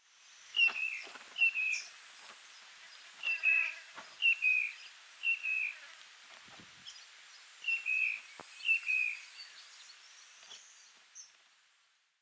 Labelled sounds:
Striped Kingfisher (Halcyon chelicuti)
- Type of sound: song
- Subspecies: chelicuti
- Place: Sandicoly (est), Fatick, Senegal
- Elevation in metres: 10
- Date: 2017-06-18 11:30
- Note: Possibly the same individual as XC376201